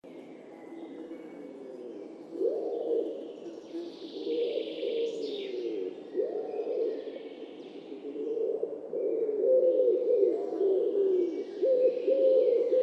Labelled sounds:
Common Wood Pigeon (Columba palumbus)
- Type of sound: song
- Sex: male
- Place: Leoncin, Poland
- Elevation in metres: 80
- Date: 2015-05-29 16:00
- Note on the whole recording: Aggression of two males in semi-colony around raptor nest